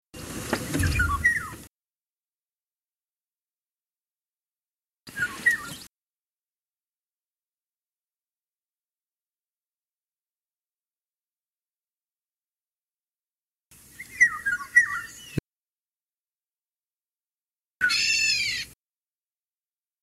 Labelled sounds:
Eurasian Golden Oriole (Oriolus oriolus)
- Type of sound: call, song
- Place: Chitwa Chitwa Private Game Reserve, Mpumalanga, South Africa
- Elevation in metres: 360
- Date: 2017-01-12 07:30